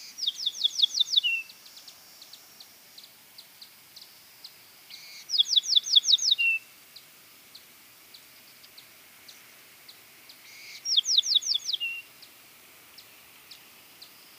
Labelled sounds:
Bewick's Wren (Thryomanes bewickii)
- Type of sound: song